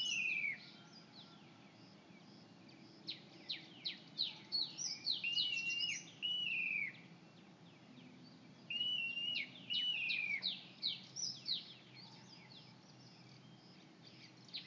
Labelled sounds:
Montane Nightjar (Caprimulgus poliocephalus)
- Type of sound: song